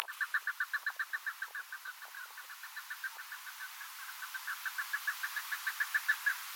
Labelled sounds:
Chukar Partridge (Alectoris chukar)
- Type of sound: call
- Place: Mount Amassa, Israel
- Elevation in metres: 750
- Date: 2020-01-30 10:00